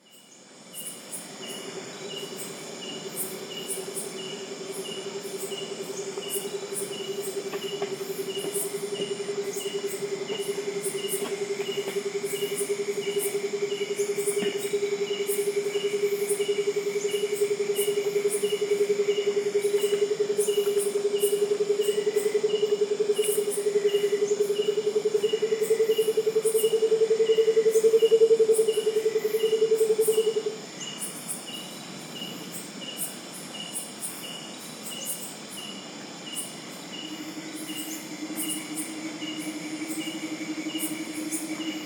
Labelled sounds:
White-fronted Scops Owl (Otus sagittatus)
- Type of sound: song
- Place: KM 16-18, Kaengkrachan NP, Thailand
- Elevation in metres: 380
- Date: 2016-04-22 23:30
- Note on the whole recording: Possibly two birds calling here at slightly different pitches